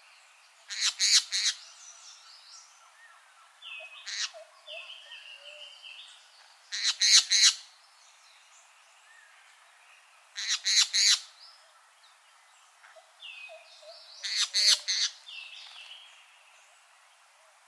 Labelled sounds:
Plain Parakeet (Brotogeris tirica)
- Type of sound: call